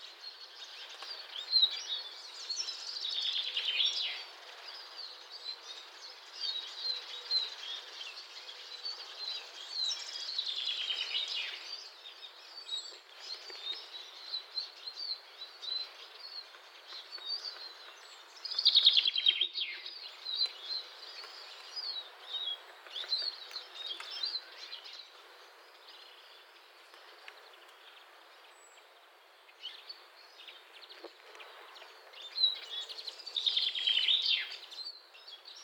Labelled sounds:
Eurasian Siskin (Spinus spinus)